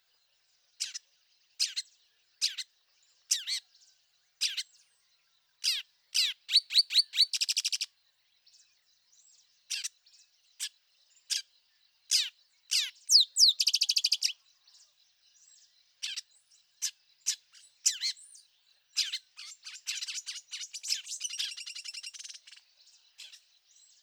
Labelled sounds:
White-throated Towhee (Melozone albicollis)
- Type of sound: call, dawn song
- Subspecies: albicollis
- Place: San Pablo Etla, San Pablo Etla, Oaxaca, Mexico
- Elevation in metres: 2300
- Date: 2023-07-01 05:32